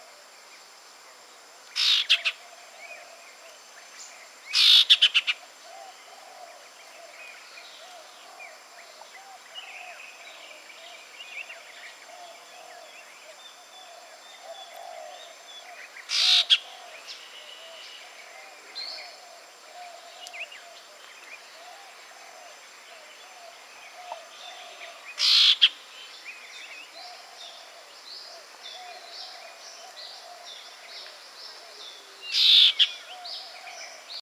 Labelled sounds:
Common Iora (Aegithina tiphia)
- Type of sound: call